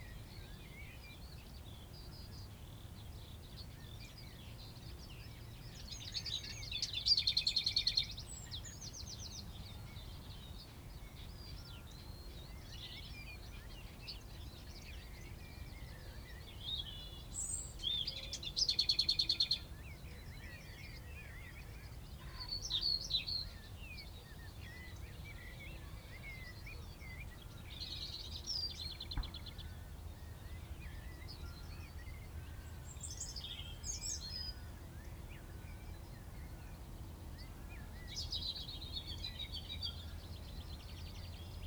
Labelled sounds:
Lesser Whitethroat (Curruca curruca)
- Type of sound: song